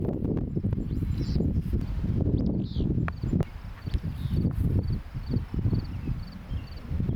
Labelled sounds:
Willow Flycatcher (Empidonax traillii)
- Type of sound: song
- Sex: male
- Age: adult
- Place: Rock Meadow, Belmont, Middlesex County, Massachusetts, United States
- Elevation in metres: 60
- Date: 2020-05-31 11:00
- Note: Male. Seen in the marshy area where the redwings lek. Hanging out at the top of some reeds